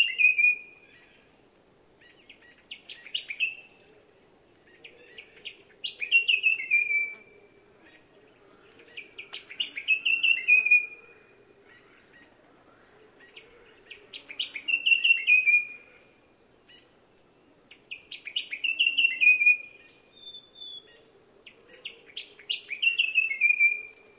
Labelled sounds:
Puvel's Illadopsis (Illadopsis puveli)
- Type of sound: song